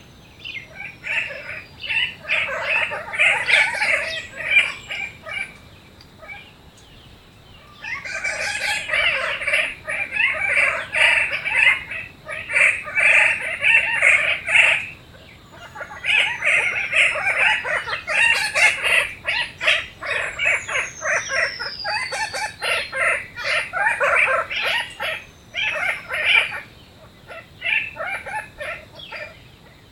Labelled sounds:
Norfolk Parakeet (Cyanoramphus cookii)
- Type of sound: call
- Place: Norfolk Island National Park, Norfolk Island, South Pacific Ocean, Australia
- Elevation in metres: 260
- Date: 2018-08-19 07:00